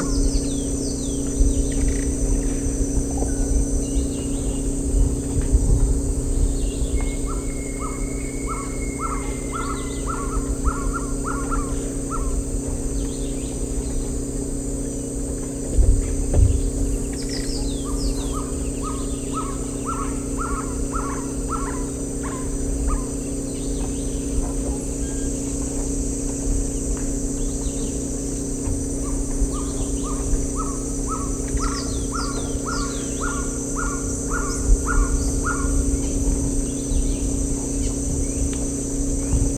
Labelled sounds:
Amazonian Trogon (Trogon ramonianus)
- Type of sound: duet